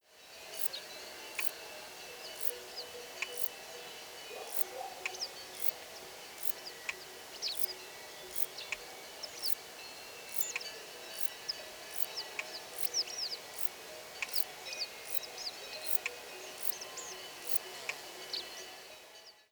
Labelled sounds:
Tawny Pipit (Anthus campestris)
- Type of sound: flight call
- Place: Le Claux, Cantal, Auvergne-Rhône-Alpes, France
- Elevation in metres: 1500
- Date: 2020-09-06 08:10
- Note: HIgh-pass filtered (1000Hz, 6dB)